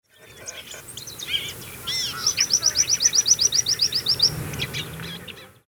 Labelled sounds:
White-browed Gnatcatcher (Polioptila bilineata)
- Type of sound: song
- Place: Guayas: Trasvase dam ca. 20 km W of Guayaquil, Ecuador
- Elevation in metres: 50
- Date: 1996-12-23 11:10